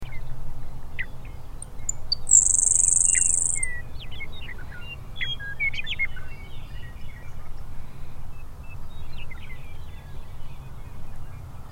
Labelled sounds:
Grasshopper Sparrow (Ammodramus savannarum)
- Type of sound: song
- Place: East Boulder Trail/White Rocks Trail junction, Boulder County, Colorado, United States
- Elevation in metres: 1600
- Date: 2015-05-30 06:00
- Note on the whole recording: Extended cut of natural song from a cooperative individual perched on a fenceline about 15m from me along the trail cutting through extensive tallgrass field